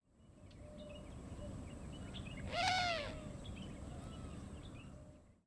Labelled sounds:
Eurasian Collared Dove (Streptopelia decaocto)
- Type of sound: flight call
- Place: Lulu Island, Abu Dhabi, United Arab Emirates
- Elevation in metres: 0
- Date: 2020-10-31 08:00
- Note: Single call from bird flying over reedbed alongside lake